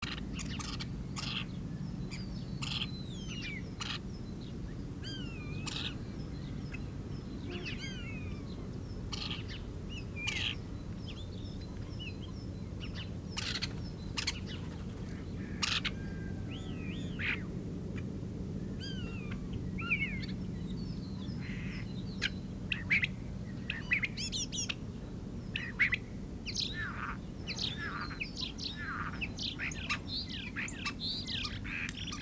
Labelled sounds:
Common Starling (Sturnus vulgaris)
- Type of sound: call, song
- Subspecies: purpurascens
- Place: Cəngəmiran, Lerik, Ardabil Province, Azerbaijan
- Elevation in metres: 1100
- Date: 2019-04-05 07:00